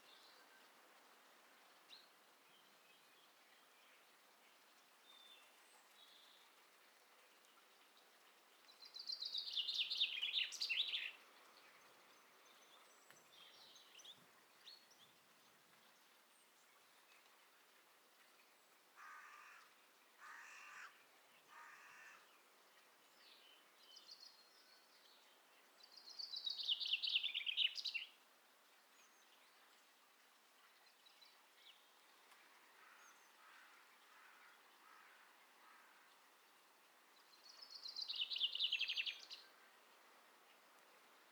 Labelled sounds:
Common Chaffinch (Fringilla coelebs)
- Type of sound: song